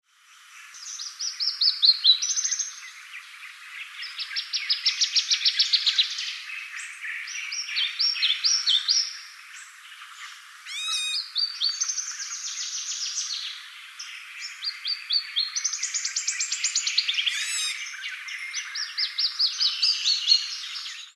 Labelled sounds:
Brown Woodland Warbler (Phylloscopus umbrovirens)
- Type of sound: song
- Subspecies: mackenzianus
- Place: Kirendich Forest, Tugen Hills, Kenya
- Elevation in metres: 2060
- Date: 2014-11-09 09:45